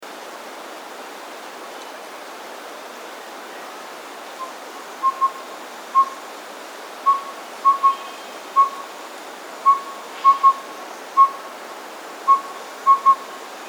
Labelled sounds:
Collared Owlet (Taenioptynx brodiei)
- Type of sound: song
- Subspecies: brodiei
- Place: Mishmi, nr Chidu (km10-12), Arunachal Pradesh, India
- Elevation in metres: 650
- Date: 2013-04-11 15:14